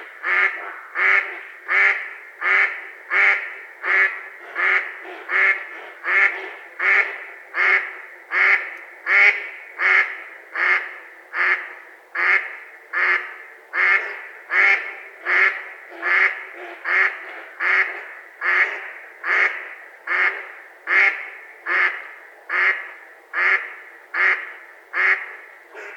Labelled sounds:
Mallard (Anas platyrhynchos)
- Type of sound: call